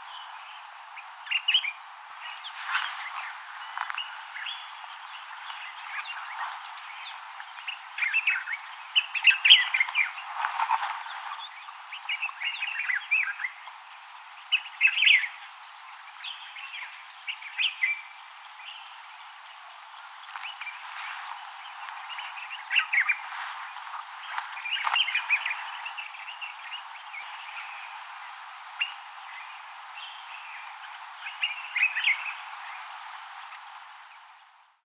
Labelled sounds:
Dark-capped Bulbul (Pycnonotus tricolor)
- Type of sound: call